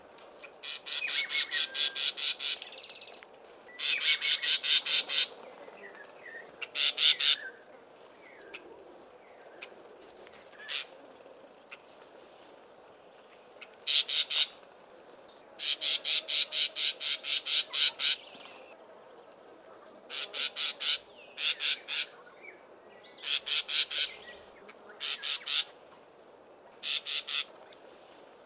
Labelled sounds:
Southern Black Tit (Melaniparus niger)
- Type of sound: song
- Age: adult
- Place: Ndlambe Local Municipality (near Emabaleni), Western District, Eastern Cape, South Africa
- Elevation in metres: 160
- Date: 2021-02-19 12:00
- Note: Bird reacting to the use of playback in a large bush in mid summer